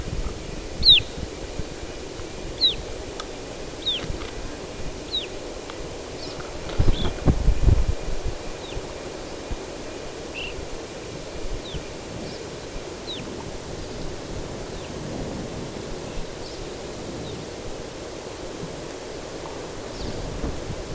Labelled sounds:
Evening Grosbeak (Hesperiphona vespertina)
- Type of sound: flight call
- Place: Enterprise Road, stop 5, near Lac la Hache, Cariboo, British Columbia, Canada
- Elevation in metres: 900
- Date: 2019-04-01 10:08
- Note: Recorded along a dirt road in an area with abundant Douglas-firs laden with cones. This area has been partially logged. Equipment: Sony PCM-M10 recorder and a Sennheiser ME62 microphone hand-held. Edits: trimmed and normalized to -3 dB